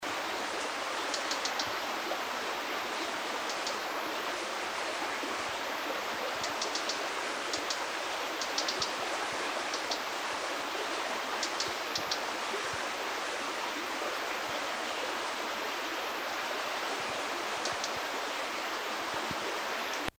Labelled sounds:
Green Kingfisher (Chloroceryle americana)
- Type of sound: call
- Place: Cockscomb Basin Jaguar Preserve, Dangriga Prov., Belize
- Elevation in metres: 70
- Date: 1994-03-15